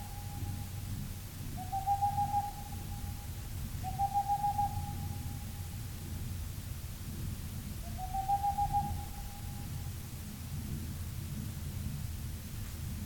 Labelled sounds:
Boreal Owl (Aegolius funereus)
- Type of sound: song